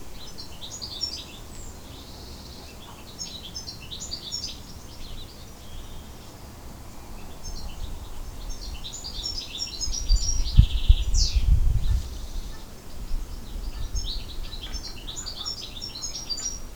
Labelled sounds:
European Goldfinch (Carduelis carduelis)
- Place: Cuenca Alta del Manzanares (near Soto del Real), Madrid, Comunidad de Madrid, Spain
- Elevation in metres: 950
- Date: 2023-04-21 13:00